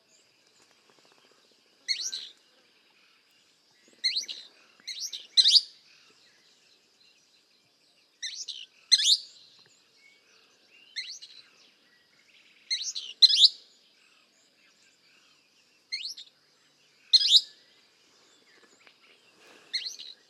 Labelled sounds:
Thick-billed Kingbird (Tyrannus crassirostris)
- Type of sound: call